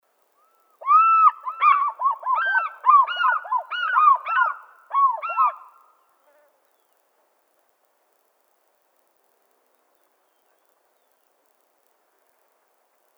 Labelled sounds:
African Fish Eagle (Haliaeetus vocifer)
- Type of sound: duet
- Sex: female, male
- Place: Goinha, Muanza, Sofala Province, Mozambique
- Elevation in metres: 20
- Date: 1964-12-17 09:30